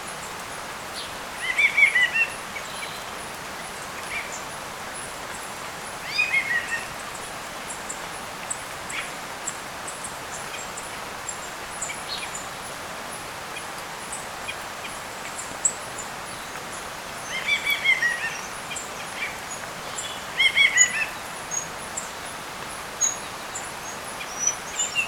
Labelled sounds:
Northern Mountain Cacique (Cacicus leucoramphus)
- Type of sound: call
- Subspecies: leucoramphus
- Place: Gachalá, Cundinamarca, Colombia
- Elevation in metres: 2100
- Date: 2018-05-05 07:23